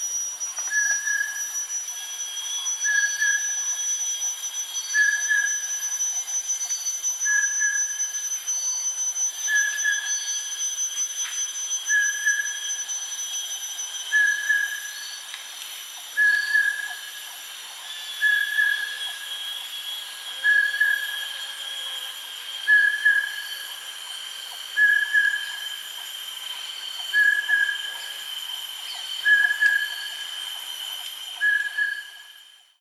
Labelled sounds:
Moustached Hawk-Cuckoo (Hierococcyx vagans)
- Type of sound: song